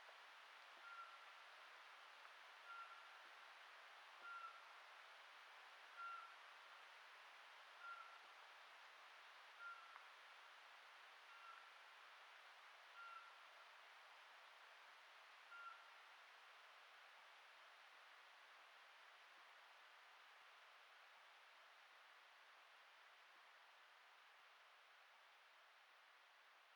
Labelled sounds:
Eurasian Pygmy Owl (Glaucidium passerinum)
- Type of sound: song